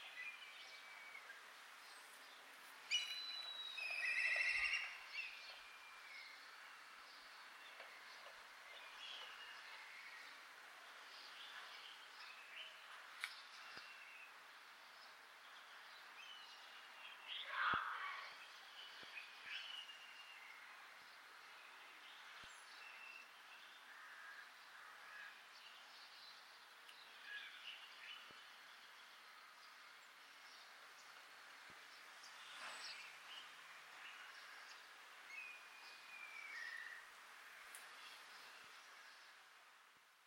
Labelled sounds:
Yellow-billed Kite (Milvus aegyptius)
- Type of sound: call